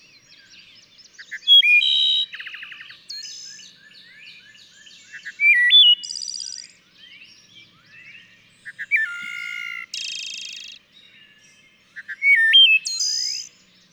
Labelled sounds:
Wood Thrush (Hylocichla mustelina)
- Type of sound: dawn song